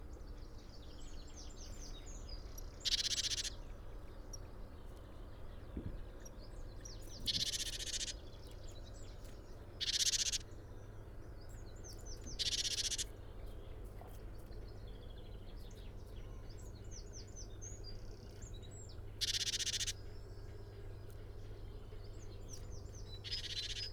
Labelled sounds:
Great Tit (Parus major)
- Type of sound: call
- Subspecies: newtoni
- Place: Great Britain (near Helperthorpe), North Yorkshire, England, United Kingdom
- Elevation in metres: 90
- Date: 2019-02-27 07:52